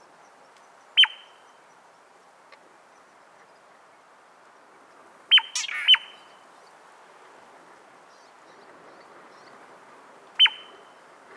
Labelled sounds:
Crimson-breasted Shrike (Laniarius atrococcineus)
- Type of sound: song